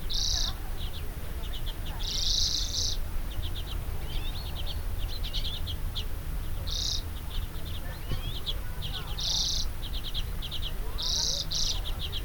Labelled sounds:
Lesser Redpoll (Acanthis cabaret)